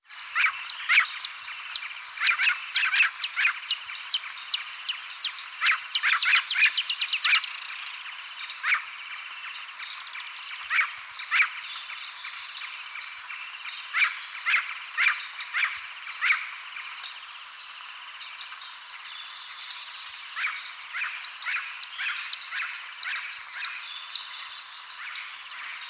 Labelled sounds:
Scaly-naped Amazon (Amazona mercenarius)
- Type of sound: call
- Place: Abra Patricia road, San Martín, Peru
- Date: 2007-12-29 06:50
- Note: ID certainty 100%. (Archiv. tape 523 side A track 76 seq. B)